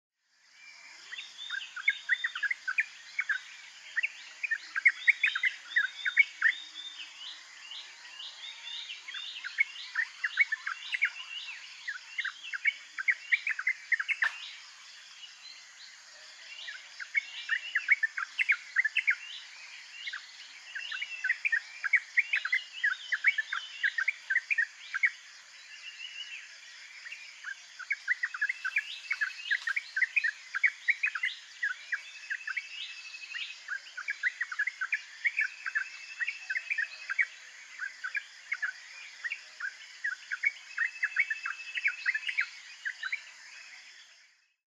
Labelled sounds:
Yellow-vented Bulbul (Pycnonotus goiavier)
- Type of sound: song
- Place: Kuala Selangor, Selangor, Malaysia
- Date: 2014-06-08 07:00